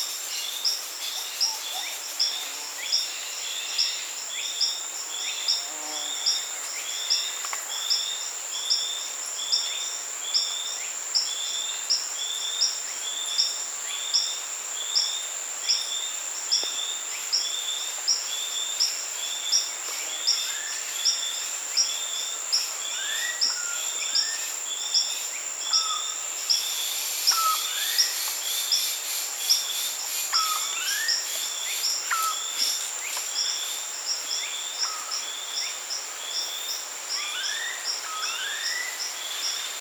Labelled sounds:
Black-faced Cotinga (Conioptilon mcilhennyi)
- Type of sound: call